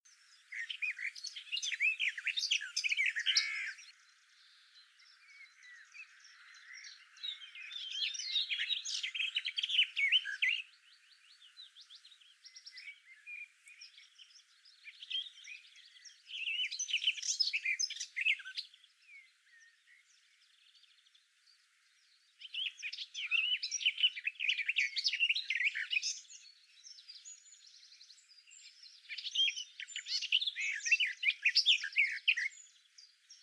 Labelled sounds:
Garden Warbler (Sylvia borin)
- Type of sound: song
- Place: Almere, Almere, Flevoland, Netherlands
- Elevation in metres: 0
- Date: 2014-05-03 17:39